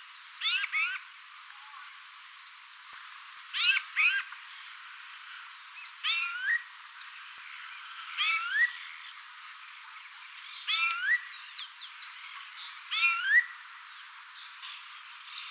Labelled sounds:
Rufous-bellied Thrush (Turdus rufiventris)